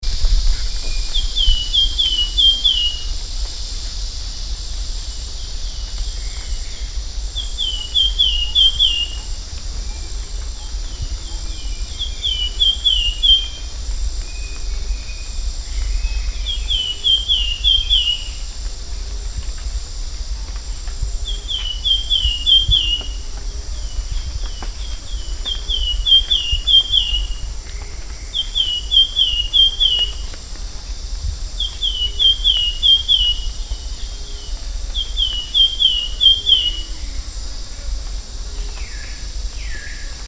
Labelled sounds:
Biak Black Flycatcher (Myiagra atra)
- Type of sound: song
- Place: near Warafri, Biak, Papua, Indonesia
- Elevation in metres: 100
- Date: 2008-07-30